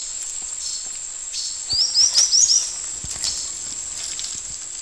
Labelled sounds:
White-lored Tyrannulet (Ornithion inerme)
- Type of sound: song
- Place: Rio Grande area, Bolivar 100 -, Venezuela
- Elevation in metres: 400
- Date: 1994-06-30